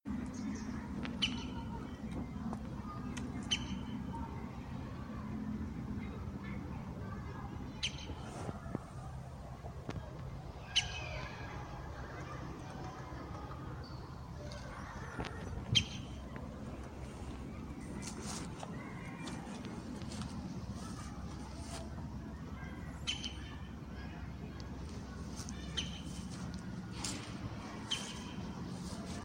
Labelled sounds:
Syrian Woodpecker (Dendrocopos syriacus)
- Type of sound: call
- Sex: male
- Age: adult
- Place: Osijek, Općina Osijek, Osječko-baranjska županija, Croatia
- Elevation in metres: 90
- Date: 2019-12-19 16:00
- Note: Same bird as XC588641, but a longer recording